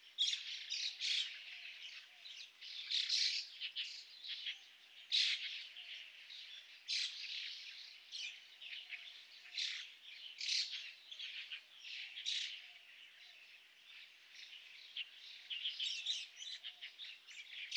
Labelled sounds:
White-cheeked Starling (Spodiopsar cineraceus)
- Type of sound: call